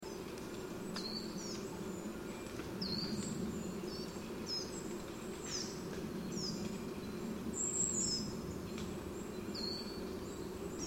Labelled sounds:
Coal Tit (Periparus ater)
- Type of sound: call
- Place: Brénod, Ain, Auvergne-Rhône-Alpes, France
- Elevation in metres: 1000
- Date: 2018-10-13 08:30